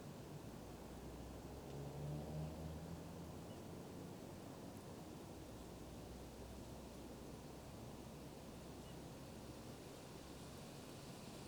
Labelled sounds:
Little Ringed Plover (Charadrius dubius)
- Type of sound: nocturnal flight call
- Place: Moeskroen, Henegouwen, Waals Gewest, Belgium
- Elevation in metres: 30
- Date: 2020-04-29 23:44